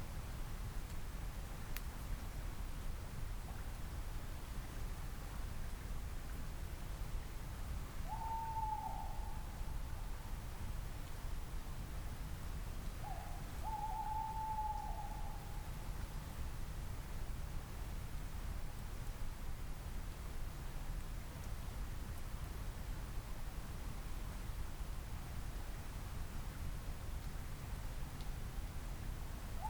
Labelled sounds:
Tawny Owl (Strix aluco)
- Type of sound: song